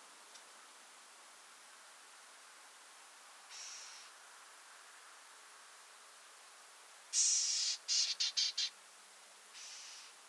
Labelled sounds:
Black-tailed Gnatcatcher (Polioptila melanura)
- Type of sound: call